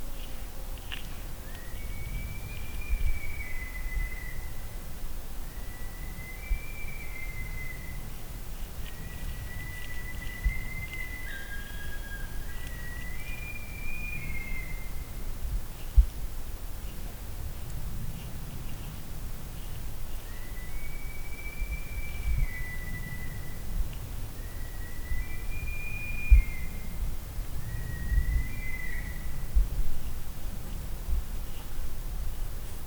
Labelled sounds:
European Honey Buzzard (Pernis apivorus)
- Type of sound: alarm call
- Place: Hajnówka, Hajnówka County, Podlaskie Voivodeship, Poland
- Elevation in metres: 190
- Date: 2019-08-13 16:00